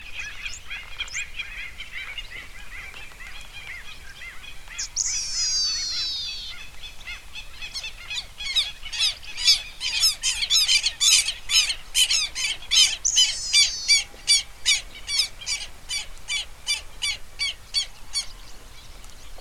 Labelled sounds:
Yellowish Pipit (Anthus lutescens)
- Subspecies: lutescens